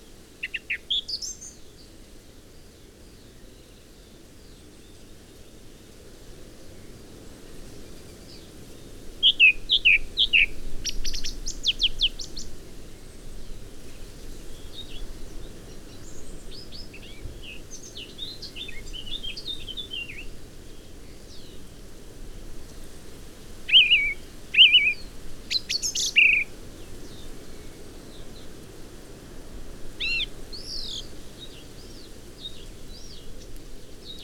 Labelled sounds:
Song Thrush (Turdus philomelos)
- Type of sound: song